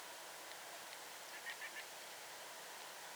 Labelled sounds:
Fieldfare (Turdus pilaris)
- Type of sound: call, flight call
- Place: Gengenbach, Ortenaukreis, Baden-Württemberg, Germany
- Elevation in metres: 180
- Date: 2018-10-26 01:45